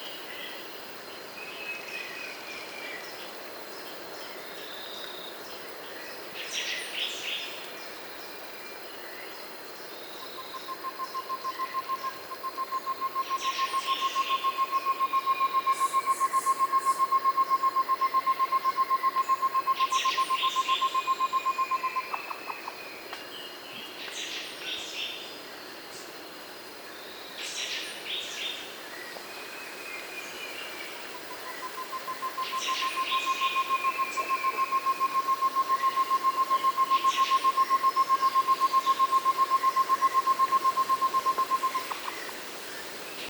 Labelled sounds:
Short-tailed Antthrush (Chamaeza campanisona)
- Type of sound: song